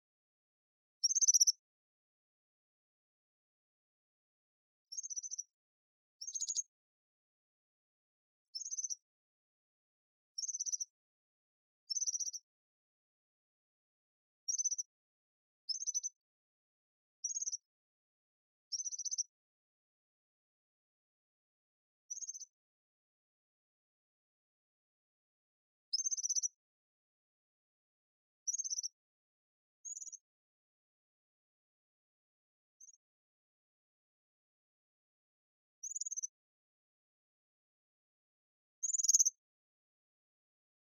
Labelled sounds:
European Serin (Serinus serinus)
- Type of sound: call
- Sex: male
- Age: adult
- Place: Gmina Białowieża (near Białowieża), Powiat hajnowski, podlaskie, Poland
- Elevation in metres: 170
- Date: 2020-05-16 18:00